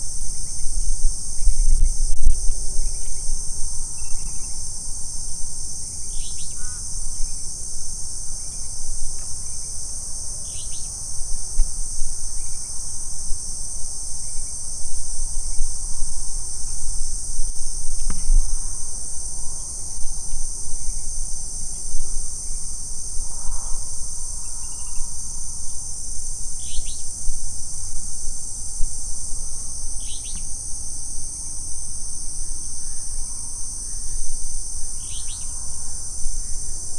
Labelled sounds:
Alder Flycatcher (Empidonax alnorum)
- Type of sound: call, song
- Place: 1 (near Elm Grove), Bossier Parish, Louisiana, United States
- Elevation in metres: 40
- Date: 2013-08-09 07:19
- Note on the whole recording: Fall migs. Same, slightly after XC215893 Other heronoid and prob CACH also in backg